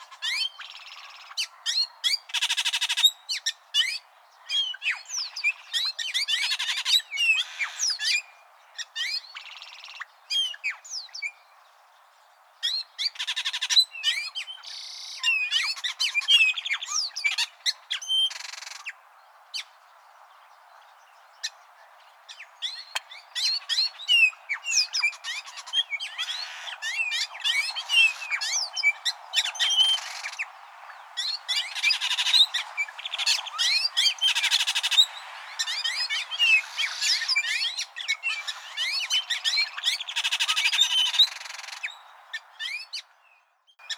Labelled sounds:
Austral Blackbird (Curaeus curaeus)
- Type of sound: song